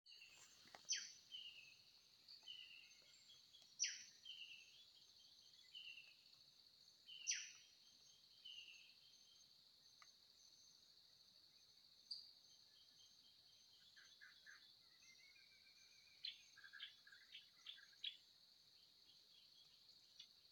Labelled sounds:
Common Square-tailed Drongo (Dicrurus ludwigii)
- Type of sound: call
- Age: adult
- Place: Amani nature reserve, East Usambara, Tanga, Tanzania
- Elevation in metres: 900
- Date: 2021-04-02
- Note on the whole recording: recorded by Kennedy Elly